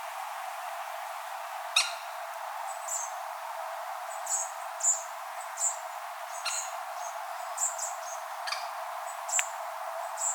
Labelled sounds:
Common Moorhen (Gallinula chloropus)
- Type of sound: alarm call